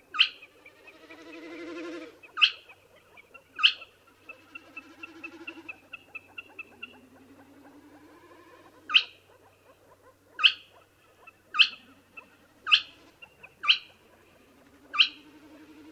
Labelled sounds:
Spotted Crake (Porzana porzana)
- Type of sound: song